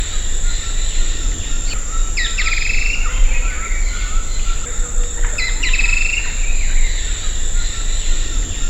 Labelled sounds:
Johannes's Tody-Tyrant (Hemitriccus iohannis)
- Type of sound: song
- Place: Area Protegida y Reserva Natural Aquicuana, Bolivia
- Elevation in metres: 140
- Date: 2021-08-30 09:24
- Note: We assume Johannes's Tody-Tyrant (Hemitriccus iohannis), however we are not sure about that. There was a lot of Buff-throated Saltator which we cut out. So the natural interval is far longer